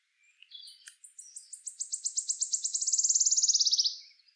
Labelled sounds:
Wood Warbler (Phylloscopus sibilatrix)
- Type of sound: song
- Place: Neustadt bei Coburg, Oberfranken, Bayern, Germany
- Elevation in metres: 340
- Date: 2022-05-19 17:00